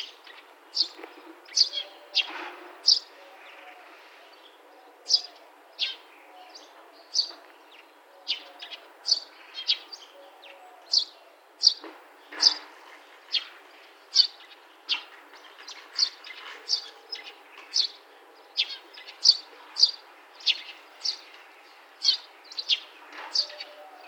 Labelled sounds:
Eurasian Tree Sparrow (Passer montanus)